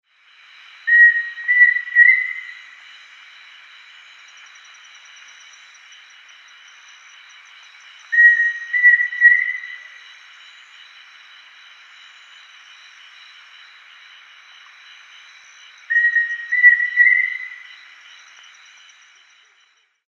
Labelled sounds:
Pheasant Cuckoo (Dromococcyx phasianellus)
- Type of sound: song
- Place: PN Ybyturuzu, Central, Paraguay
- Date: 2000-08-24